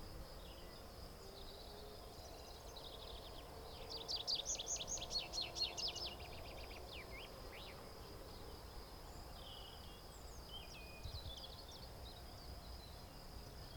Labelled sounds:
Tree Pipit (Anthus trivialis)
- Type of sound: song